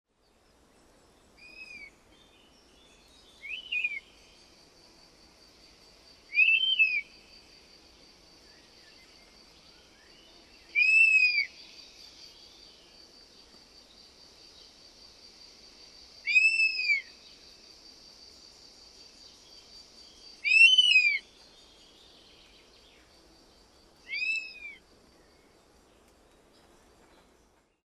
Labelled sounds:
European Honey Buzzard (Pernis apivorus)
- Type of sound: flight call
- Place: Gmina Leoncin, Nowy Dwór Mazowiecki County, Masovian Voivodeship, Poland
- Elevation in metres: 70
- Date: 2015-06-02 10:00